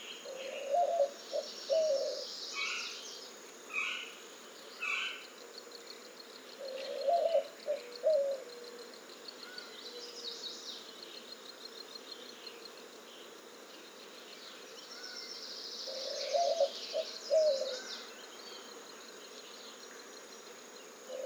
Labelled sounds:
White-winged Dove (Zenaida asiatica)
- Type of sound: song